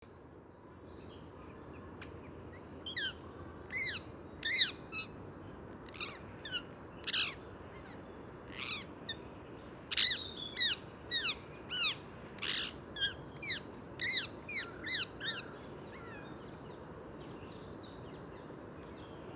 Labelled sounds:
Rose-ringed Parakeet (Psittacula krameri)
- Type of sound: song
- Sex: male
- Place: Paris, Arrondissement de Paris, Île-de-France, France
- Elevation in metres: 50
- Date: 2020-03-07 09:00